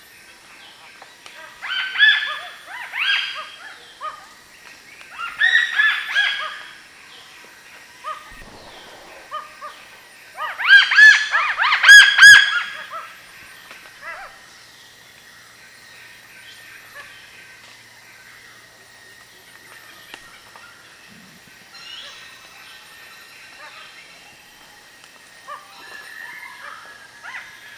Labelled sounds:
Bushy-crested Hornbill (Anorrhinus galeritus)
- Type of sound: call